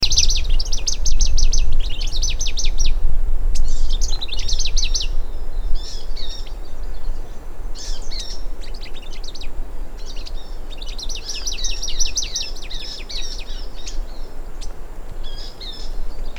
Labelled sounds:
Souimanga Sunbird (Cinnyris sovimanga)
- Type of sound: song
- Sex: male
- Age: adult
- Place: Cap D'Ambre, Madagascar
- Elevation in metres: 20
- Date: 2021-08-11 06:25